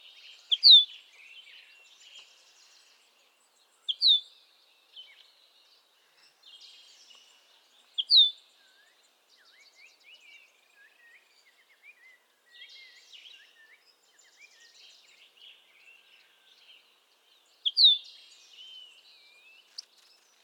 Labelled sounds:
Elegant Euphonia (Chlorophonia elegantissima)
- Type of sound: call
- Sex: female
- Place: San Pablo Etla, Oaxaca, Mexico
- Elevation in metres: 1700
- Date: 2021-04-09 08:30